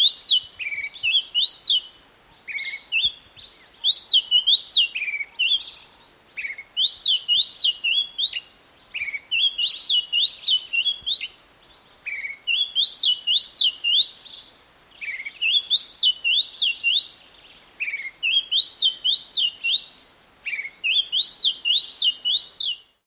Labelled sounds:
White-browed Scrub Robin (Cercotrichas leucophrys)
- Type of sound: song